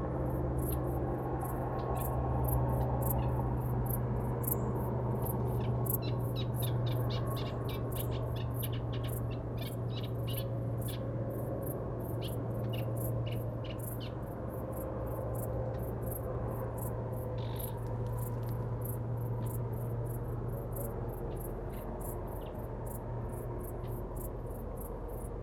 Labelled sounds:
Eurasian Reed Warbler (Acrocephalus scirpaceus)
- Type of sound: song
- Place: Mykolaiv, Mykolaivs'kyi district, Lviv Oblast, Ukraine
- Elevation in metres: 280
- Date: 2023-08-02 21:30